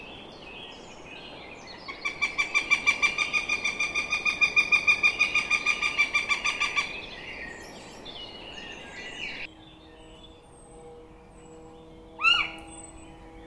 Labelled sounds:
Northern Goshawk (Accipiter gentilis)
- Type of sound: call
- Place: Le Bois-Plage-en-Ré, Charente-Maritime, Nouvelle-Aquitaine, France
- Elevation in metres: 10
- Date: 2013-06-15 08:30
- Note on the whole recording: differents call near the nest from 14 to 15/06